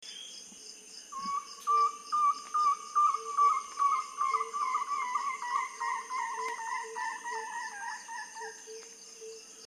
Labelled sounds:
Red-billed Dwarf Hornbill (Lophoceros camurus)
- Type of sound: song
- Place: Kakum Nationalpark, Ghana
- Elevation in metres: 100
- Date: 2010-04-19